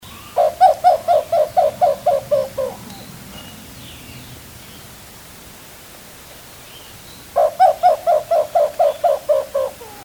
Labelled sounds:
White-throated Tapaculo (Scelorchilus albicollis)
- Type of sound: Song
- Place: PN La Campana, Chile
- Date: 2008-11-01